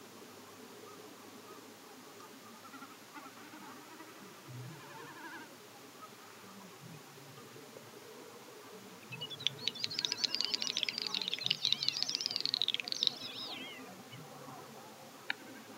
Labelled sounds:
Great Snipe (Gallinago media)
- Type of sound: song